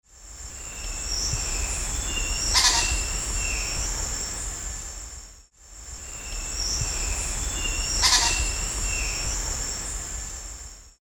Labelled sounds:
Broad-billed Motmot (Electron platyrhynchum)
- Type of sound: call, disturbance call
- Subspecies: platyrhynchum
- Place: Esmeraldas: Playa de Oro, village and vicinity, Río Santiago, Ecuador
- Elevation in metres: 60
- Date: 1997-02-20